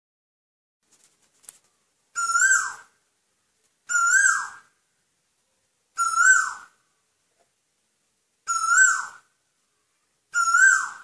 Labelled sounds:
Asian Koel (Eudynamys scolopaceus)
- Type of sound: call
- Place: Thiruvananthapuram, Thiruvananthapuram, Kerala, India
- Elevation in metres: 20
- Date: 2015-05-10 16:00